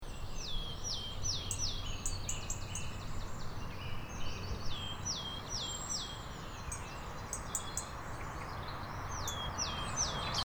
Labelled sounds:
Willow Tit (Poecile montanus)
- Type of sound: song
- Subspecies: kleinschmidti
- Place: Great Britain (near Carsington), Derbyshire, England, United Kingdom
- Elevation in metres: 200
- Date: 2020-03-13 07:30
- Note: Song from bird at edge of small wooded area by reservoir